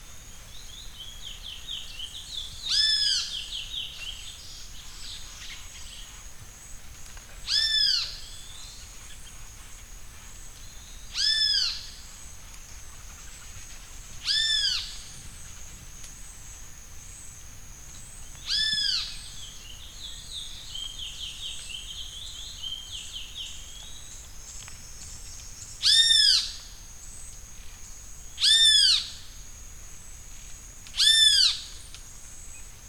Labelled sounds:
Great Kiskadee (Pitangus sulphuratus)
- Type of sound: call
- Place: Carajás, Salobo area, Pará, Brazil
- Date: 2005-01-14 13:30
- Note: ID certainty 100%. (Archiv. tape 354 side A track 30 seq. A)